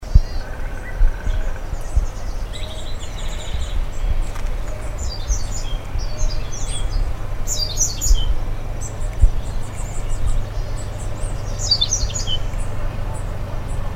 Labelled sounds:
Black-faced Grassquit (Melanospiza bicolor)
- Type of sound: song
- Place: Cabo de la Vela (Guajira), Colombia
- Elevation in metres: 0
- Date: 2005-10-30